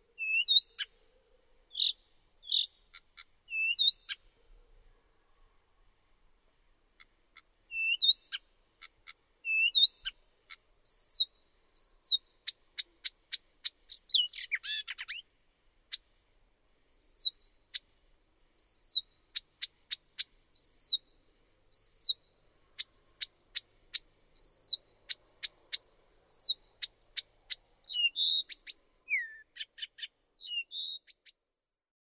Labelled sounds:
Blyth's Reed Warbler (Acrocephalus dumetorum)
- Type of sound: song